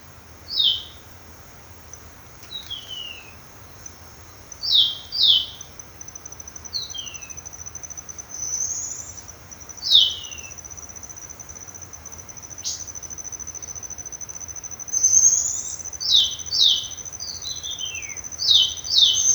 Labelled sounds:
Short-tailed Parrotbill (Neosuthora davidiana)
- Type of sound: call, song
- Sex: female, male
- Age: adult
- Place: Trí Năng, Lang Chánh District, Thanh Hoa, Vietnam
- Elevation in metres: 650
- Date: 2023-12-10 14:32